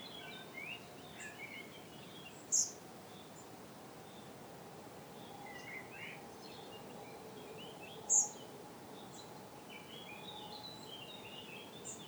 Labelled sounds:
Spotted Flycatcher (Muscicapa striata)